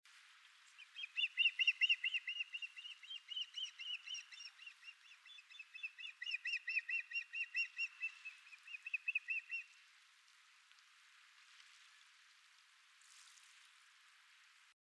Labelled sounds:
Western Osprey (Pandion haliaetus)
- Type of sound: call
- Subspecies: carolinensis
- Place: Isla San Benito Oeste, Baja California, Mexico
- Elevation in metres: 10
- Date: 2019-02-09 08:16
- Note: calling in flight just after copulation on the nest